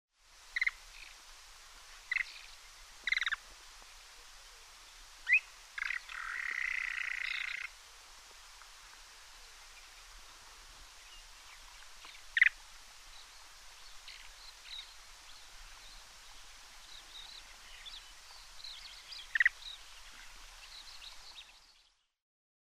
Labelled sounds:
Greater Sand Plover (Charadrius leschenaultii)
- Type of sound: song
- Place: Taukum desert, Kazakhstan
- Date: 2023-05-25 20:30